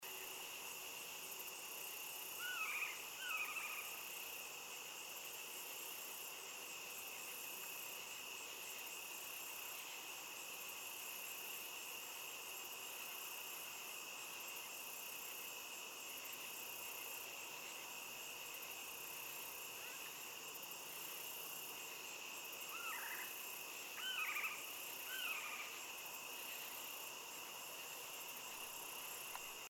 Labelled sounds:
Eastern Screech Owl (Megascops asio)
- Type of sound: call
- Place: Whitemarsh Township (near Fort Washington), Montgomery County, Pennsylvania, United States
- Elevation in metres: 100
- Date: 2019-08-13 05:05